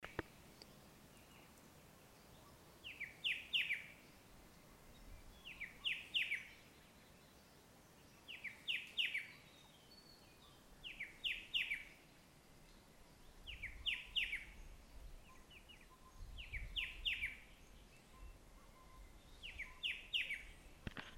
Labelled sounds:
Blyth's Shrike-babbler (Pteruthius aeralatus)
- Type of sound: song
- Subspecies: ricketti
- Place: Tam Dao National Park, Vietnam
- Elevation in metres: 900
- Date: 2014-02-27 11:30